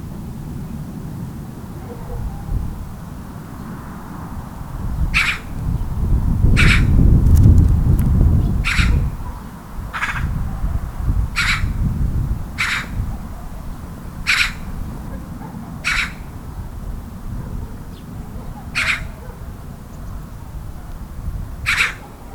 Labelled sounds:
Eurasian Magpie (Pica pica)